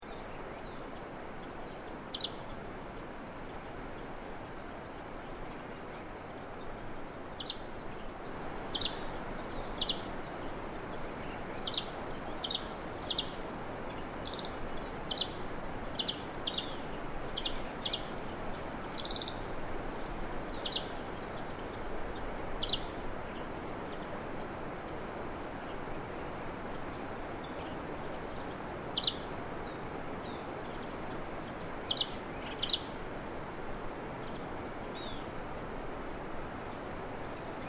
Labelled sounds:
Long-tailed Silky-flycatcher (Ptiliogonys caudatus)
- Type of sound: song
- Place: San Gerardo de Dota, San Jose, Costa Rica
- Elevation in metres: 2300
- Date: 2014-11-22 07:00
- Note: Group of 12 birds foraging and interacting in top of small tree